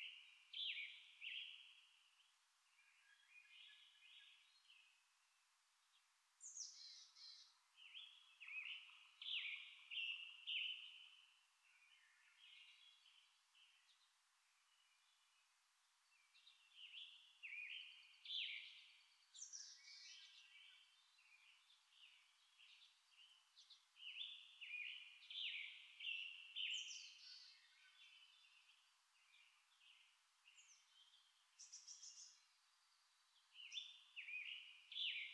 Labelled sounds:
Western Tanager (Piranga ludoviciana)
- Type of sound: song